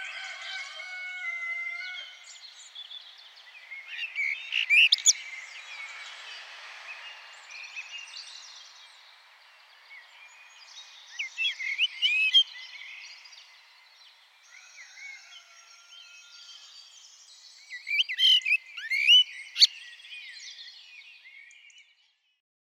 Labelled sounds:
Common Blackbird (Turdus merula)
- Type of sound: song